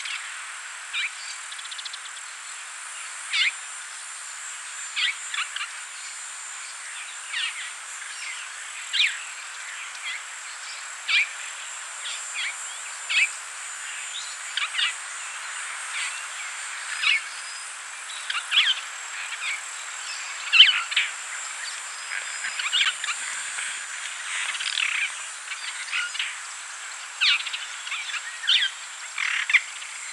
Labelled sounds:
Swahili Sparrow (Passer suahelicus)
- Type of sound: call